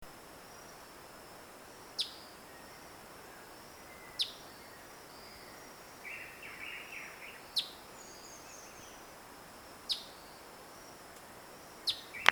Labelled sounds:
Ruby-crowned Tanager (Tachyphonus coronatus)
- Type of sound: song
- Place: Minas Gerais, Brazil
- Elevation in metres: 700
- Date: 2013-12-01 10:30